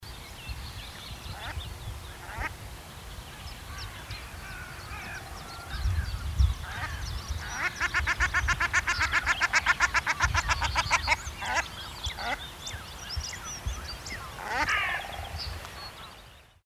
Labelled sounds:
Common Shelduck (Tadorna tadorna)
- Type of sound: call
- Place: Hallands Väderö, Sweden
- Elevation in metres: 10
- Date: 2011-05-06 07:35